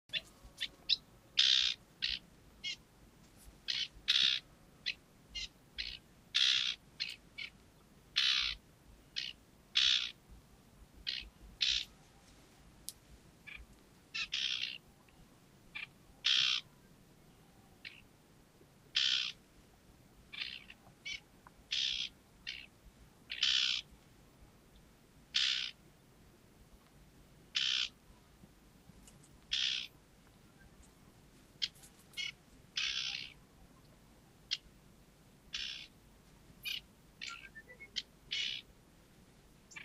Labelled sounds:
Eurasian Reed Warbler (Acrocephalus scirpaceus)
- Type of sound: call
- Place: Oder-Spree (near Tauche), Brandenburg, Germany
- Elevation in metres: 60
- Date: 2019-07-27 04:49